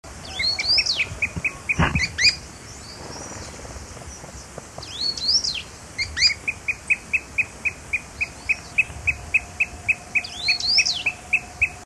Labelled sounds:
Rufous-bellied Bush Tyrant (Myiotheretes fuscorufus)
- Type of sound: call
- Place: Cochabamba: between Cerro Pucar Pata and Cerro Khora Pampa, Ayopaya range, Bolivia
- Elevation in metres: 3400
- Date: 1997-10-21 6:00
- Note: Ref: NK CLXVIB 285-295